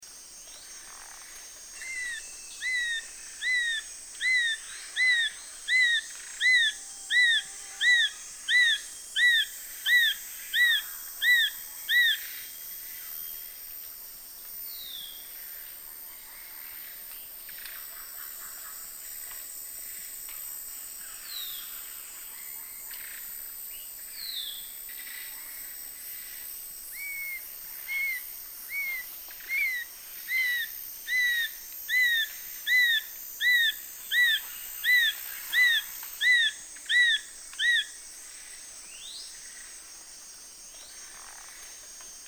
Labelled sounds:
Brown Nunlet (Nonnula brunnea)
- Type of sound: song
- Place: Napo Wildlife Center, Orellana, Ecuador
- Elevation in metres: 250
- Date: 2012-01-30 11:45
- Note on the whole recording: natural vocalization from a bird singing about 8 meters up in a small tree amid dense growth